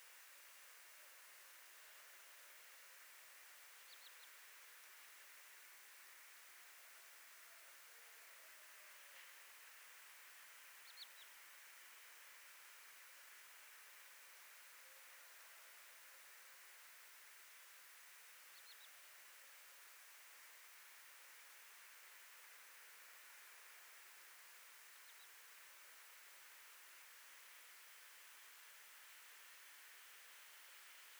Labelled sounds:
Wood Sandpiper (Tringa glareola)
- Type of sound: nocturnal flight call
- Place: Plaça Vila VNG - Catalunya, Spain
- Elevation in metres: 20
- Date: 2022-04-22 01:25